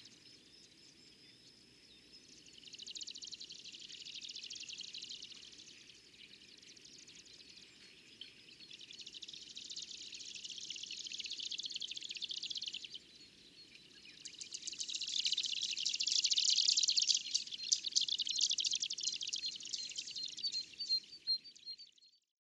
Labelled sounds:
Marsh Grassbird (Helopsaltes pryeri)
- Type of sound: song